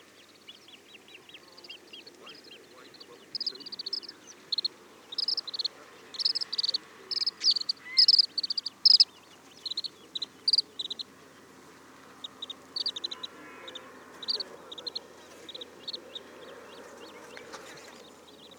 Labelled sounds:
Temminck's Stint (Calidris temminckii)
- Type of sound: flight call
- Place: Tsagaan Burgaasanii Hüryee, Zereg, Khovd, Mongolia
- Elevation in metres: 1100
- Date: 2022-09-02 17:30